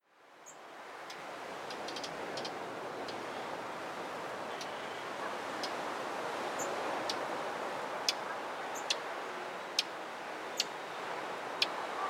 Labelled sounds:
Seychelles Fody (Foudia sechellarum)
- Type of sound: call
- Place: S shore Aride Is., Seychelles
- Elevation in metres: 20
- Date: 2019-10-23 10:00
- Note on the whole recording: Single bird calling loudly in bushes around landing station. High pass filter 500Hz/12db to reduce very loud background noise of waves on beach